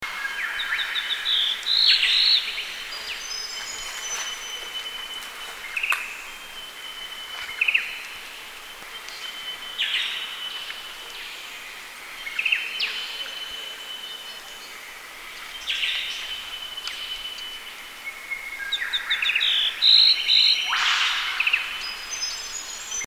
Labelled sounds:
Rose Robin (Petroica rosea)
- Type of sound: song
- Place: Wirrawilla Rainforest walk, Toolangi, Victoria, Australia
- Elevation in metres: 650
- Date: 2015-10-13 10:23